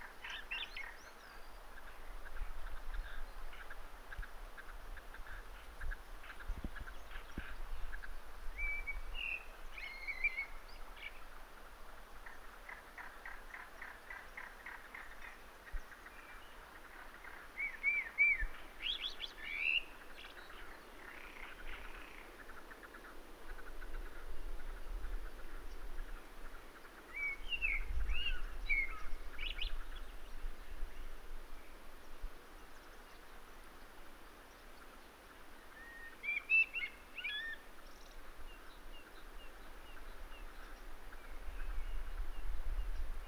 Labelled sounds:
Common Blackbird (Turdus merula)
- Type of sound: song